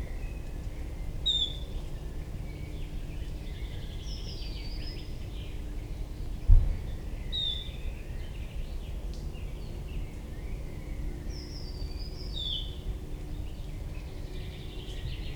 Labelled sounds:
Wood Warbler (Phylloscopus sibilatrix)
- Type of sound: call